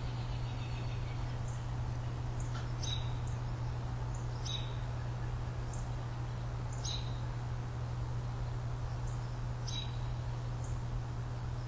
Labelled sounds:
American Robin (Turdus migratorius)
- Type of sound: call